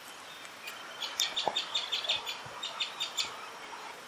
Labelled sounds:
Sombre Hummingbird (Eupetomena cirrochloris)
- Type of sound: song
- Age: adult
- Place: Itauçu, Fazenda Serrinha-Goiás, Brazil
- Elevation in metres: 850
- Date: 2022-07-07 7:41